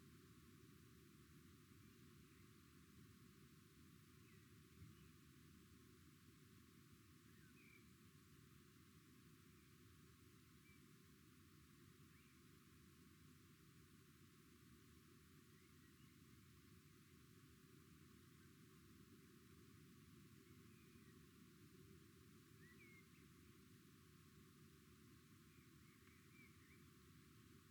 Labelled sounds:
Common Blackbird (Turdus merula)
- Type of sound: dawn song